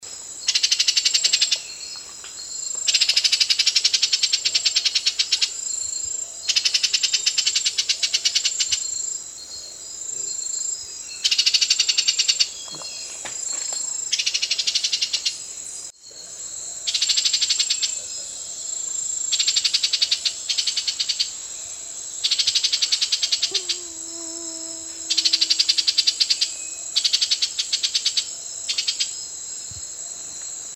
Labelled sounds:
Stripe-throated Wren (Cantorchilus leucopogon)
- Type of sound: alarm call
- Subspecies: leucopogon
- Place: Esmeraldas: Canandé, Ecuador
- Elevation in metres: 330
- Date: 2004-10-27 16:30
- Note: O. Jahn id. Humid forest